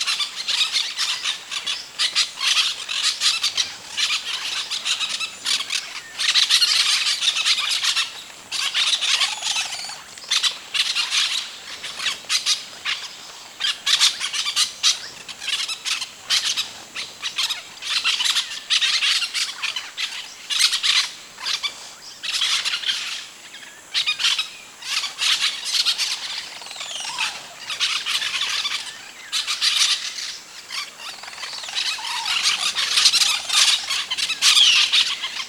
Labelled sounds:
Brown-throated Parakeet (Eupsittula pertinax)
- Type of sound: song